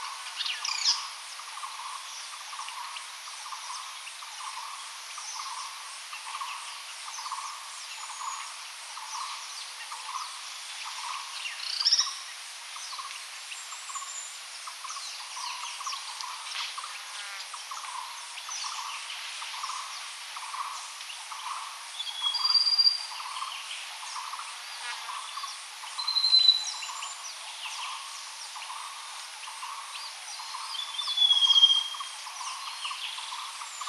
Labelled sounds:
Mountain Tailorbird (Phyllergates cucullatus)
- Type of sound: song